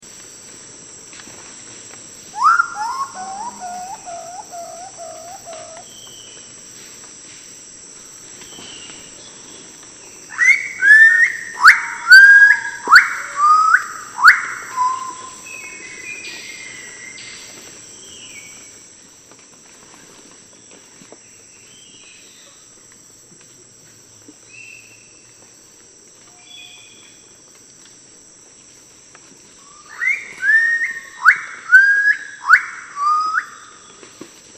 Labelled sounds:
Pale-billed Sicklebill (Drepanornis bruijnii)
- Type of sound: song
- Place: Nimbokrang, Papua, New Guinea, Indonesia
- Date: 2009-07-12